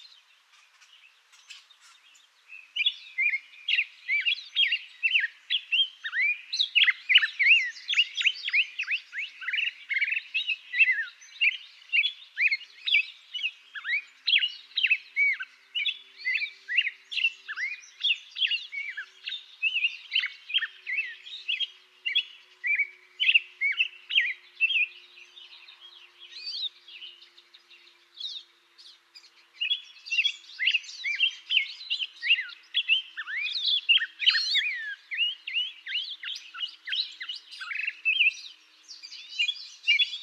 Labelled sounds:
Black-headed Grosbeak (Pheucticus melanocephalus)